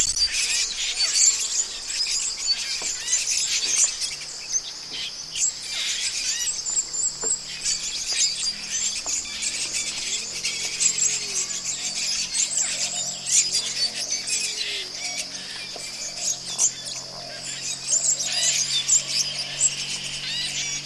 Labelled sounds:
Red-flanked Lorikeet (Hypocharmosyna placentis)
- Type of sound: call, flight call
- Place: Buli Road, East Halmahera, North Maluku, Indonesia
- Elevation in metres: 550
- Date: 2014-09-20 08:30